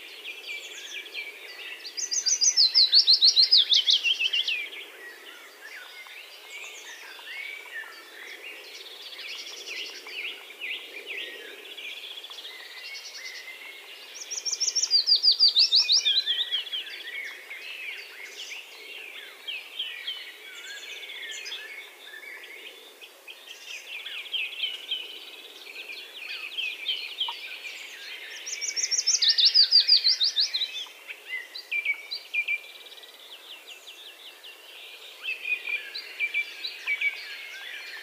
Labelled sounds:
Willow Warbler (Phylloscopus trochilus)
- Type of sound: song